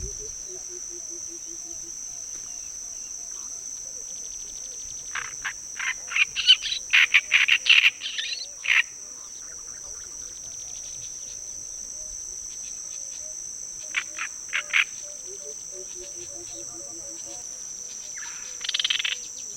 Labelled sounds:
Great Reed Warbler (Acrocephalus arundinaceus)
- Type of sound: song